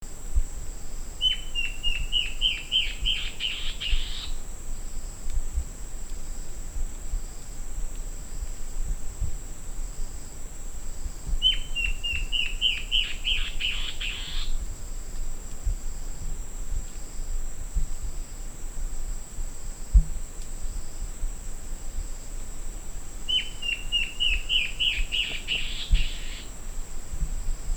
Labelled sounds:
Yellow-breasted Warbling Antbird (Hypocnemis subflava)
- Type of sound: song
- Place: Ramal Icuriã, Assis Brasil, Acre, Brazil
- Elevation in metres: 320
- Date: 2013-06-26 07:30